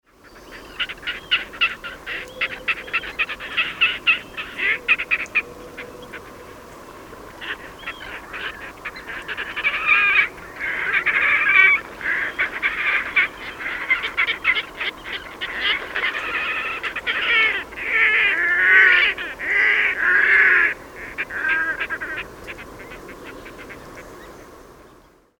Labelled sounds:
Red-necked Grebe (Podiceps grisegena)
- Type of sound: song
- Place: Uppsala län, Sweden
- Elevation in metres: 0
- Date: 2015-06-16 22:00
- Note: A flock of 13 birds. Non-breeding, but still displaying